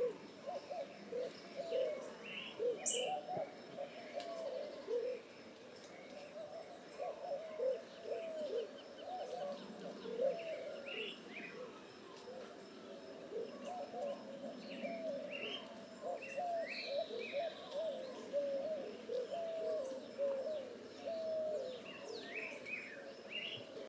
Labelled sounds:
Russet-crowned Motmot (Momotus mexicanus)